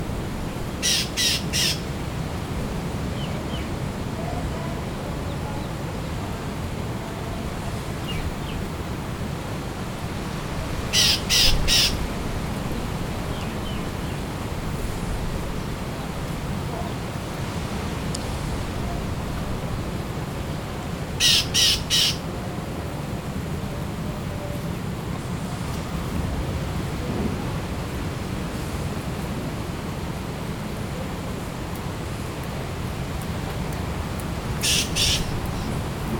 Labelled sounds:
Grey-eared Honeyeater (Lichmera incana)
- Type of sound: call
- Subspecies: flavotincta
- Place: Ilvualam, Vanuatu
- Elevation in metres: 5
- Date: 2020-12-08 08:26